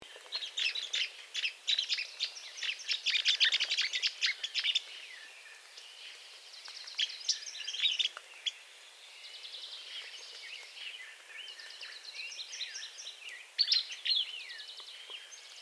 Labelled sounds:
Buff-breasted Flycatcher (Empidonax fulvifrons)
- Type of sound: call, agressive calls
- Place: Reef Campground, Carr Canyon, Cochise Co., Arizona, United States
- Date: 2009-05-21 05:30